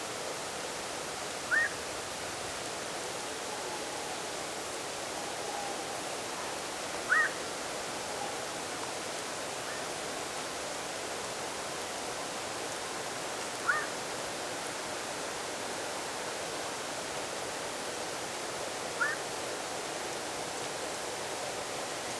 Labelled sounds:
Black-crowned Night Heron (Nycticorax nycticorax)
- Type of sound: nocturnal flight call
- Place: Chassey, Côte-d'Or, Bourgogne-Franche-Comté, France
- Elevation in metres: 320
- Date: 2022-10-10 23:41